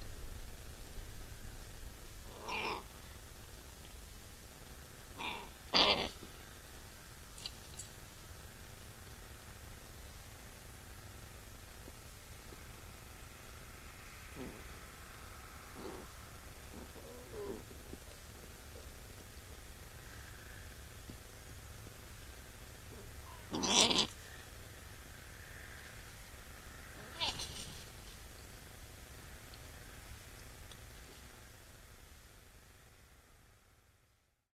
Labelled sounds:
Hooded Crow (Corvus cornix)